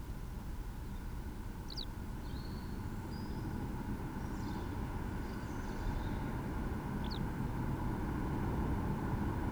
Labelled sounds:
Eurasian Skylark (Alauda arvensis)
- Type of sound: nocturnal flight call
- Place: Elorrio, Bizkaia., Spain
- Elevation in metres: 240
- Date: 2023-11-20 5:17